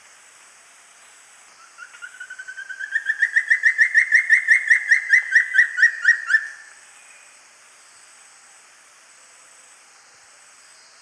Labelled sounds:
Buff-throated Woodcreeper (Xiphorhynchus guttatus)
- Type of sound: song